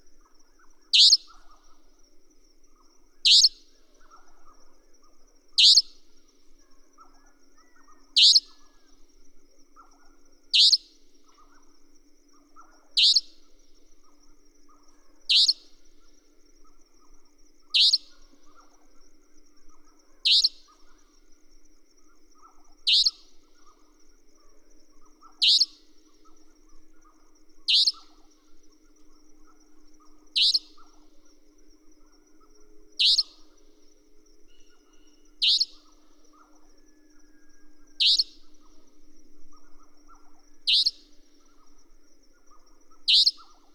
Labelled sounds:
Savanna Nightjar (Caprimulgus affinis)
- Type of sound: flight call